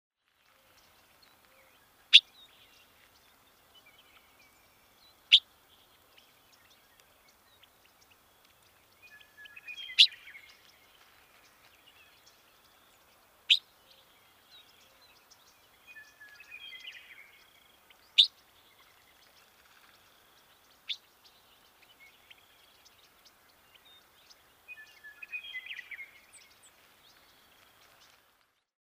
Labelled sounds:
Western Meadowlark (Sturnella neglecta)
- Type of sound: call, song
- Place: Otay Lakes, San Diego Co., California, United States
- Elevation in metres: 140
- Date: 2018-02-10 08:25
- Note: song in background